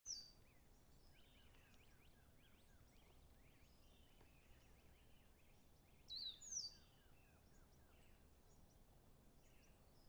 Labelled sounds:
Bolivian Brushfinch (Atlapetes rufinucha)
- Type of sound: call
- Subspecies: rufinucha
- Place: Miguelito Pipeline Rd., Cochabamba dept., Bolivia
- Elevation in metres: 1700
- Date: 2016-09-12 07:00